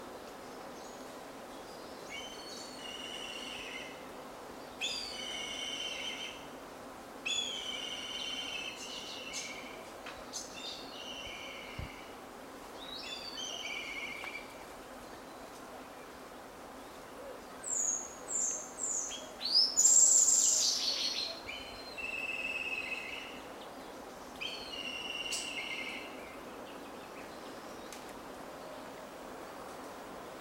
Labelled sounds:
Yellow-billed Kite (Milvus aegyptius)
- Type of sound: call
- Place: Monteforte, Lembá, Sao Tome
- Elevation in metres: 40
- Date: 2016-08-04 15:30